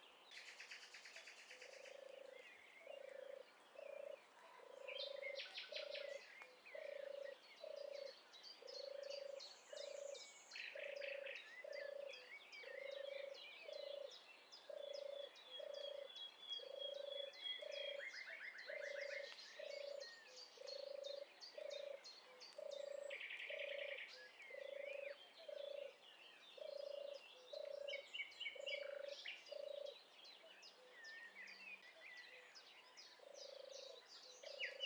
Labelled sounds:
European Turtle Dove (Streptopelia turtur)
- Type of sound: song